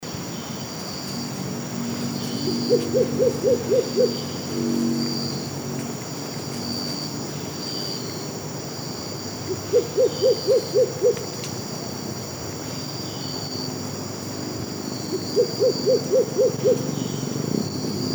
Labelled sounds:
Oberholser's Fruit Dove (Ptilinopus gularis)
- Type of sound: song
- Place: Toraut, Sulawesi, Indonesia
- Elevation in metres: 240
- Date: 2014-10-14 15:52